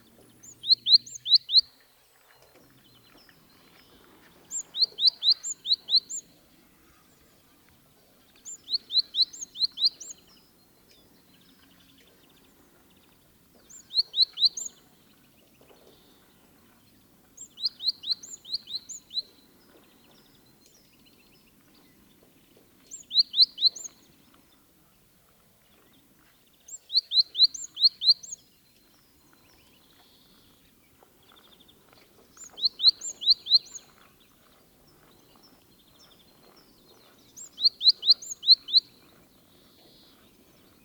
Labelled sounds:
Great Tit (Parus major)
- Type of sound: song
- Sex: male
- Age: adult
- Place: Helgøya, Ringsaker, Hedmark, Norway
- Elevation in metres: 280
- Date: 2023-03-10 15:35